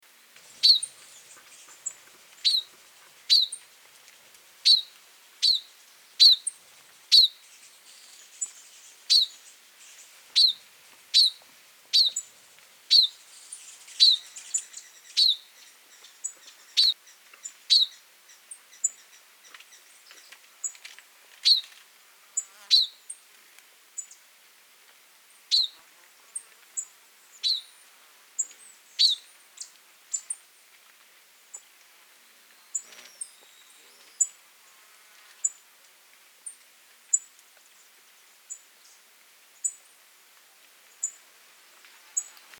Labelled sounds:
Timberline Wren (Thryorchilus browni)
- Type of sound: call
- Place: Volcan Irazu National Park, Costa Rica
- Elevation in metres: 3400
- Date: 2016-12-05 09:27